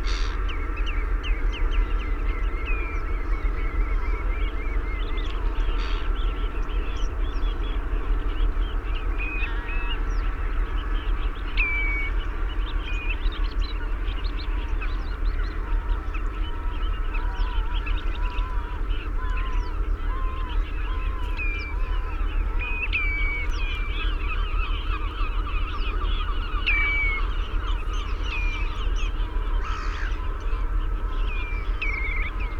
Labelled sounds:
Black-headed Gull (Chroicocephalus ridibundus)
- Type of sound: call